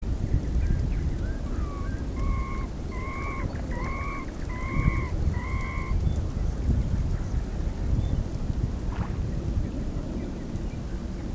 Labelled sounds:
Dunlin (Calidris alpina)
- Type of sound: call, song
- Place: Mariinsko-Posadskiy rayon, Chuvashia, Russian Federation
- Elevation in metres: 50
- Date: 2017-05-23 21:30